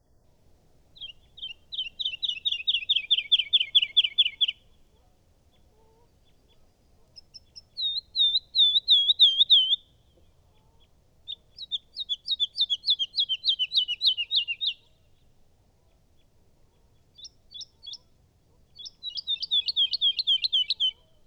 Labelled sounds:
Woodlark (Lullula arborea)
- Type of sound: song
- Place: Tyresta, Tyresö, Södermanland, Sweden
- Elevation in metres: 60
- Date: 2020-03-22 08:00
- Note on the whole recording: Recorded: General observations: Open rock-faced area with sparse birch and pine vegetation. Woodlark bird sings from a branch of a dead pine tree. Other distinguishable species: Sound classification and rendering: Svensson, Mullarney and Zetterström, 2009, Collins Bird Guide, Second Edition, HarperCollinsPublishers Recording equipment: Wildtronics Pro Mini Parabolic, Mini Stereo PIP Microphone, Zoom H5 Recorder